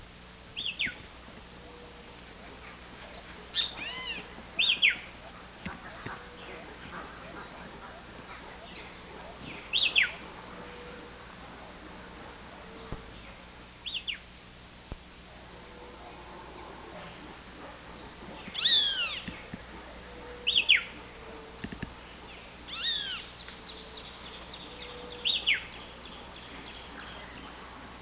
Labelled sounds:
Buff-breasted Wren (Cantorchilus leucotis)
- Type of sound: call
- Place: Finca La Bretaña, Vereda Guaracuara, San Luis de Palenque, Casanare, Colombia
- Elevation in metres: 190
- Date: 2012-07-12 09:20
- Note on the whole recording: Bosque de Galeria.Reference:OHMJPLDA000